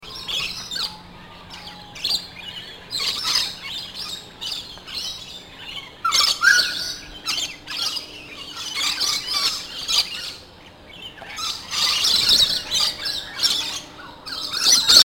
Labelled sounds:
Scaly-breasted Lorikeet (Trichoglossus chlorolepidotus)
- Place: Murrays Beach, City of Lake Macquarie, New South Wales, Australia
- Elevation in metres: 70
- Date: 2021-01-16 07:30
- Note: A flock of birds calling while feeding and preening in a tree beside the lake